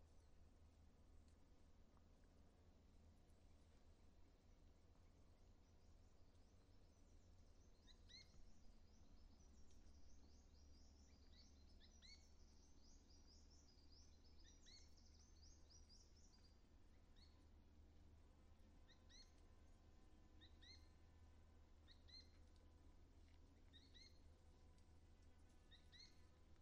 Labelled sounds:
Azara's Spinetail (Synallaxis azarae)
- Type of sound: call